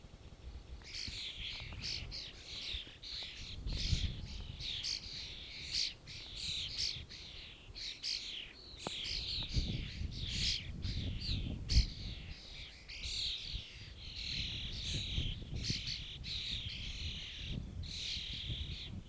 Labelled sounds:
Common Starling (Sturnus vulgaris)
- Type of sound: call
- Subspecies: vulgaris
- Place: Lexmond, Vijfheerenlanden, Zuid-Holland, Netherlands
- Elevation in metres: 0
- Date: 2020-05-17 09:40